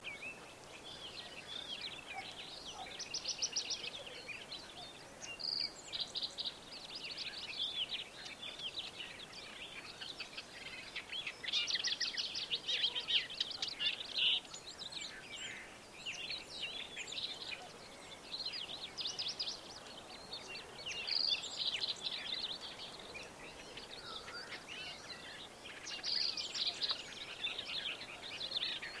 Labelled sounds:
Thick-billed Warbler (Arundinax aedon)
- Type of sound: song
- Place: Erdene, Töv, Mongolia
- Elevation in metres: 1600
- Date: 2017-06-02 08:00